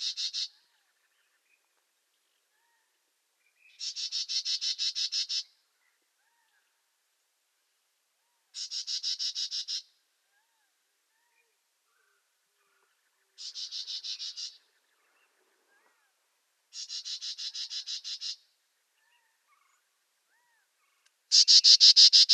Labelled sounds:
Black-tailed Gnatcatcher (Polioptila melanura)